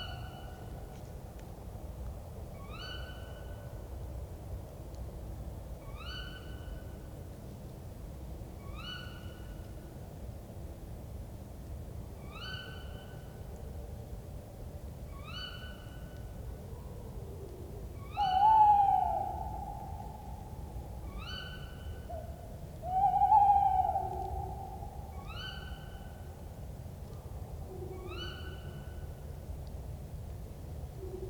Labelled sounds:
Tawny Owl (Strix aluco)